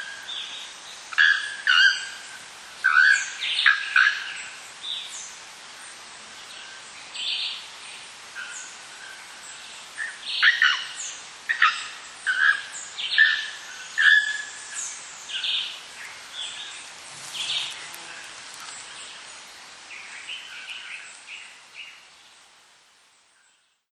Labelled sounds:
Bare-throated Bellbird (Procnias nudicollis)